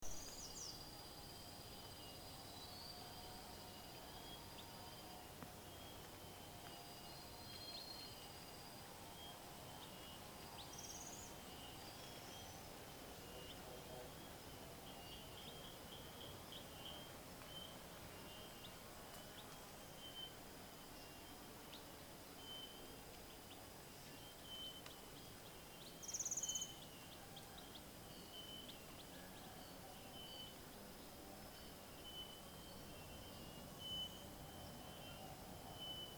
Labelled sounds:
Little Minivet (Pericrocotus lansbergei)
- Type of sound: call
- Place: Poco Ranaka, Flores, Indonesia
- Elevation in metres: 1200
- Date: 2011-12-05 14:00